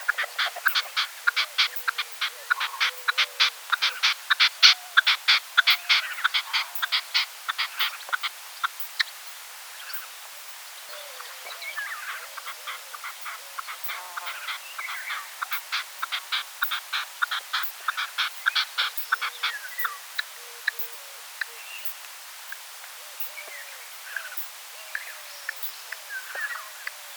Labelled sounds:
Red-legged Partridge (Alectoris rufa)
- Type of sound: song
- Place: Montaud, Hérault, Occitanie, France
- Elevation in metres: 120
- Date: 2017-05-27 19:00